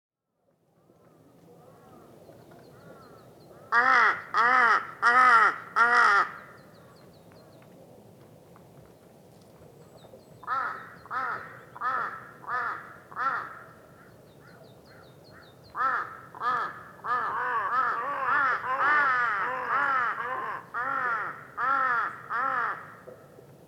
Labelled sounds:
Large-billed Crow (Corvus macrorhynchos)
- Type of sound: call
- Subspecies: intermedius
- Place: Langtang National Park (near Sing Gompa), Rasuwa, Bagmati Province, Nepal
- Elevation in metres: 3500
- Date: 2023-03-07 09:30